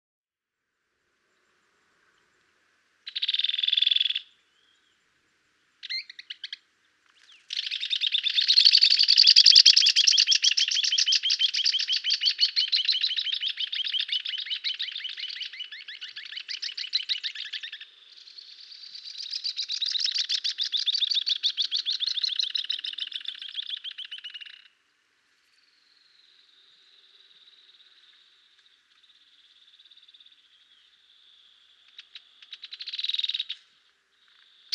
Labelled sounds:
Crested Hornero (Furnarius cristatus)
- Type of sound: call, song
- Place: 20 km west of Taco Pozo, Salta, Argentina
- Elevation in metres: 20
- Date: 2013-10-21 18:00